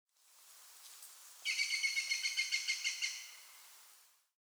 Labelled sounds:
European Green Woodpecker (Picus viridis)
- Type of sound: call
- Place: Amalienburgstraße (near München), Oberbayern, Bayern, Germany
- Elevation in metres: 500
- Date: 2021-07-21 11:30